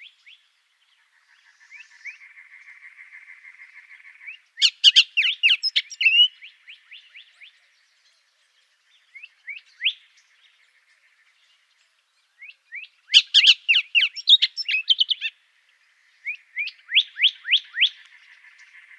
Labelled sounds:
Bullock's Oriole (Icterus bullockii)